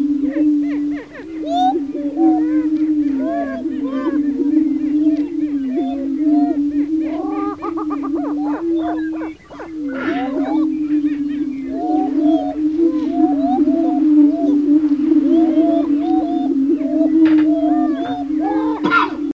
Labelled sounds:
Greater Prairie Chicken (Tympanuchus cupido)